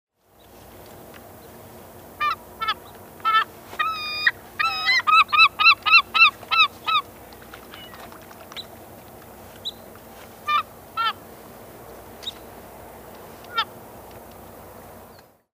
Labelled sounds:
American Herring Gull (Larus smithsonianus)
- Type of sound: call
- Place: Salton Sea rock wall, Calipatria, Imperial Co, California, United States
- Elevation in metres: -70
- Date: 2017-02-03 12:32
- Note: calls from an adult on the sea shore